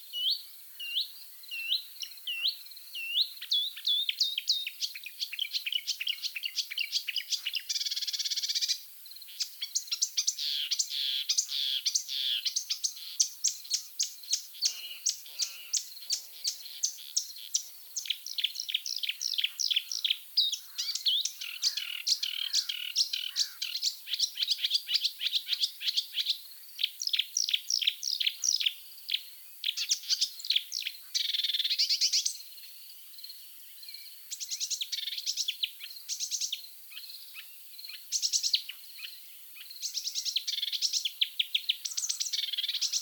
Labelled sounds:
Marsh Warbler (Acrocephalus palustris)
- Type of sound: song